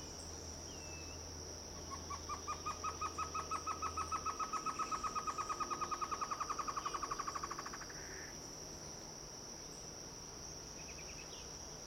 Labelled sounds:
Great Antshrike (Taraba major)
- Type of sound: song